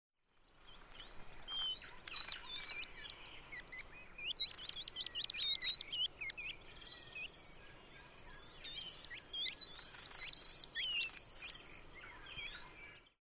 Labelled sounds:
Dusky Robin (Melanodryas vittata)
- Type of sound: song
- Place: Cloudy Bay road, Bruny, Tasmania, Australia
- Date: 2023-11-01 08:00